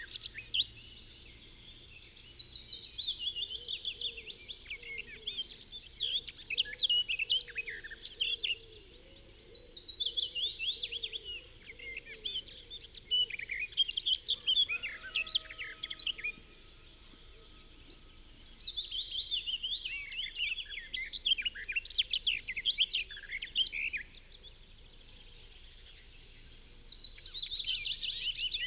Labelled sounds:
Garden Warbler (Sylvia borin)
- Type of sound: song